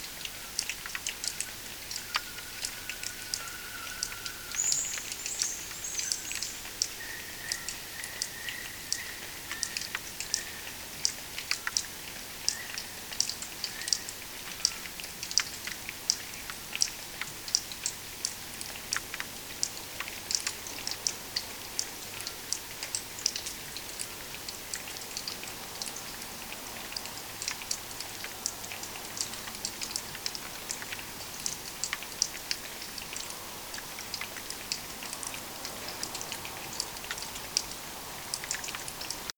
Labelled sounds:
Eurasian Pygmy Owl (Glaucidium passerinum)
- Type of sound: song
- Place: Gisslaren, Uppland, Sweden
- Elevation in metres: 30
- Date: 2021-02-21 17:24
- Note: SNR 24dB(ISO/ITU). Loud rain. A set of uncommon excited calls from at least two individuals. War or love?